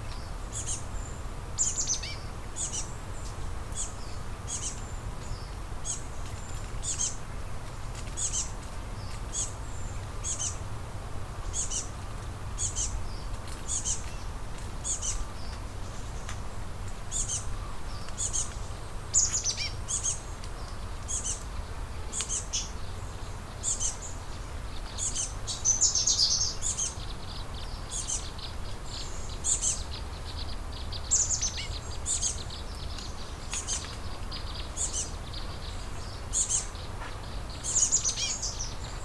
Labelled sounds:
Chestnut-backed Chickadee (Poecile rufescens)
- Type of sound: call